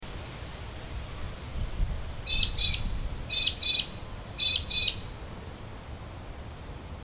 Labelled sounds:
Magpie-lark (Grallina cyanoleuca)
- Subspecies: cyanoleuca
- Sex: male
- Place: East Melbourne, Victoria, Australia
- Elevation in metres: 30
- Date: 2011-12-29 14:00
- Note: A male calling while feeding on a lawn